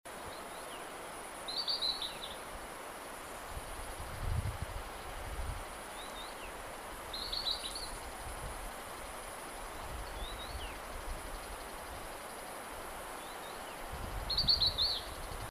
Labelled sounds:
Collared Bush Robin (Tarsiger johnstoniae)
- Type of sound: song?
- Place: Dasyeushan Forest Reserve, Taiwan
- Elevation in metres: 2000
- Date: 2009-04-24 08:00